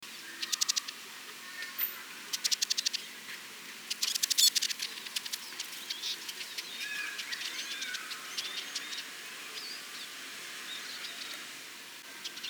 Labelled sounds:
Eurasian Siskin (Spinus spinus)
- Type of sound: alarm call, agresion
- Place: Warszawa (near Warsaw), Warszawa, Masovian Voivodeship, Poland
- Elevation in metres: 100
- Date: 2013-10-20 15:32